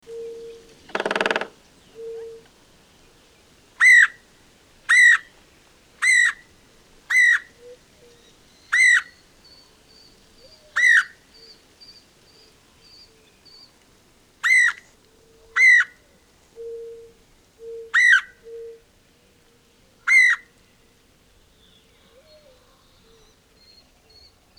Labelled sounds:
Red-headed Woodpecker (Melanerpes erythrocephalus)
- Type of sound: call, drumming
- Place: Sand Canyon, Baca Co., Colorado, United States
- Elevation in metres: 1300
- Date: 2014-05-22 12:00
- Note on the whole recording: natural vocalization; drumming and 'churr' calls from one of a pair of birds perched near the top of a large, dead cottonwood in open cottonwood gallery forest. 'Wicka' calls from another pair audible in the background at 0:38